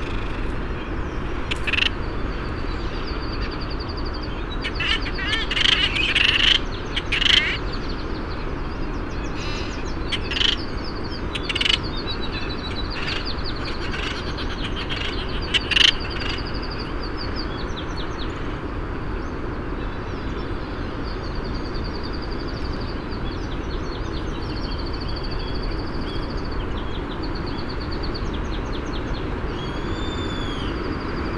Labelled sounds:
Black Noddy (Anous minutus)